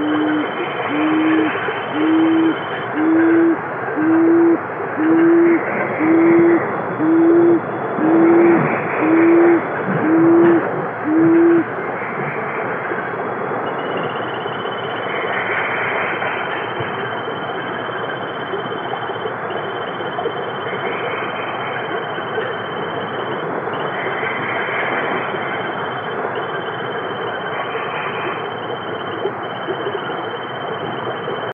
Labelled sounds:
Papuan Frogmouth (Podargus papuensis)
- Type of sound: song